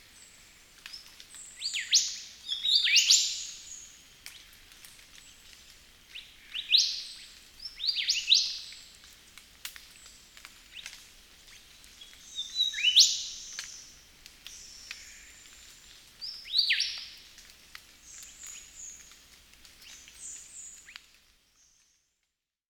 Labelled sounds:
Australian Golden Whistler (Pachycephala pectoralis)
- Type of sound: song